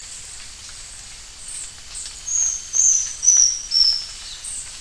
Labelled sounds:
Saw-billed Hermit (Ramphodon naevius)
- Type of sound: ID certainty 100%. (Archiv. tape 322 side A track 23 seq. A)